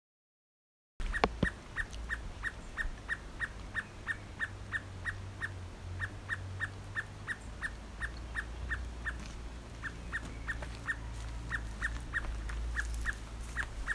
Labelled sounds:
Blackish Tapaculo (Scytalopus latrans)
- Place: Manizales, Manizales, Caldas, Colombia
- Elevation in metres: 2200
- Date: 2023-11-26 09:30